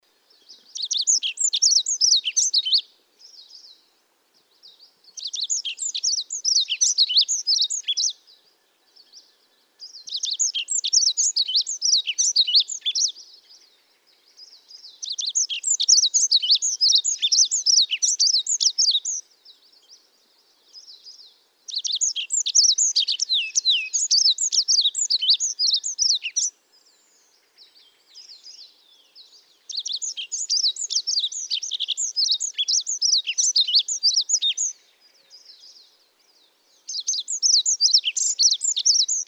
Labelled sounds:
Olive-backed Pipit (Anthus hodgsoni)
- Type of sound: song
- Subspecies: yunnanensis
- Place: Terkhiin Tsagaan Nuur, Mongolia
- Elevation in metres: 2100
- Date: 2013-06-05 05:42